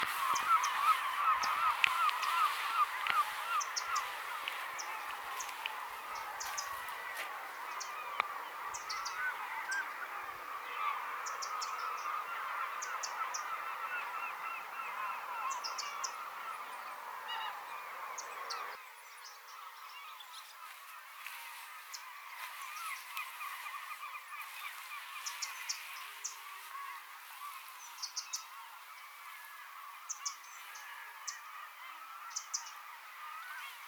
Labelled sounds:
Spotted Flycatcher (Muscicapa striata)
- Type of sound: call
- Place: Gudhjem, Ertholmene, Ertholmene, Denmark
- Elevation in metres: 10
- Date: 2019-05-28 12:00
- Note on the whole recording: Calls of 3-4 resting migrants while resting and fouraging. Recording edited using high-pass filter (2.000 Hz)